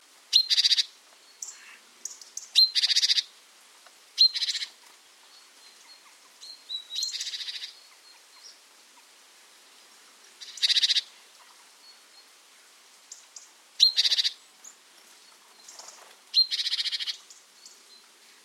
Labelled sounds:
Great Tit (Parus major)
- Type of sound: call, scan for danger
- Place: Underhill Farm, Peak National Park, Staffordshire, England, United Kingdom
- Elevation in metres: 340
- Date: 2017-09-22 10:00
- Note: HP filter